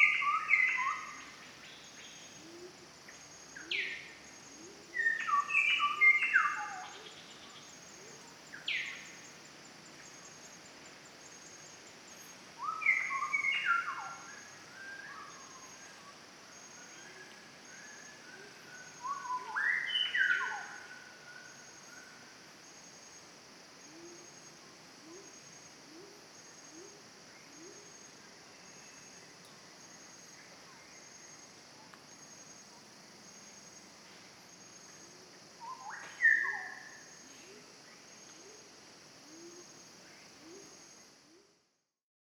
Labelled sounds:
Rusty Pitohui (Pseudorectes ferrugineus)
- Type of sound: song